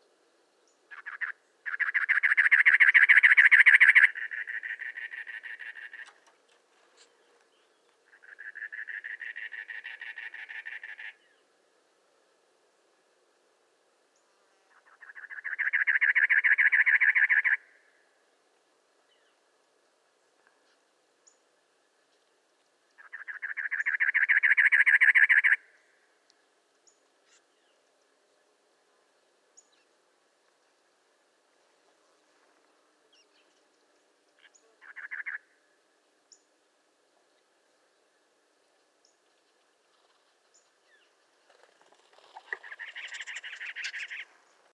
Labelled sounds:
Cactus Wren (Campylorhynchus brunneicapillus)